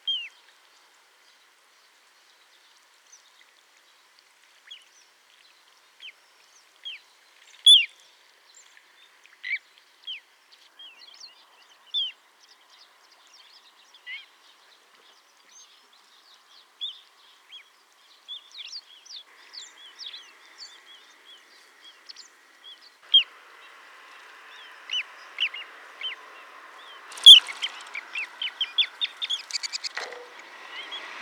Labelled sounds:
Little Ringed Plover (Charadrius dubius)
- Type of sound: alarm call, call, flight call
- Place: Saint-Laurent-d'Aigouze, Gard, Occitanie, France
- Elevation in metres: 0
- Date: 2017-07-30 20:00